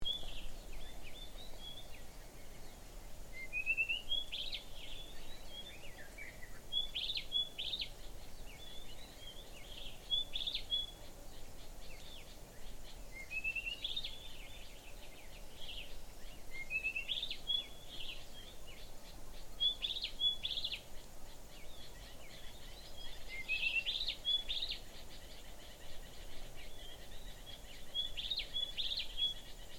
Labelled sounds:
White-browed Scrub Robin (Cercotrichas leucophrys)
- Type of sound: song
- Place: Tent with a view' lodge, Saadani, Tanzania
- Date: 2008-01-06